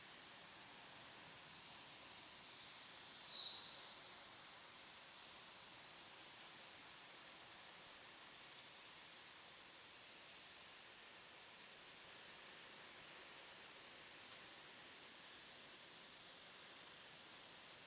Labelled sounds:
Golden-cheeked Warbler (Setophaga chrysoparia)
- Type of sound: song